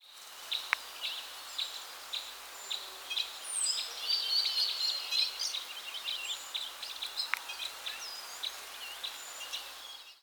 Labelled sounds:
Red Crossbill (Loxia curvirostra)
- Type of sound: flight call
- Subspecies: corsicana
- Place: Quenza, Corse-du-Sud, Corse, France
- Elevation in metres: 1200
- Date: 2018-05-07 07:30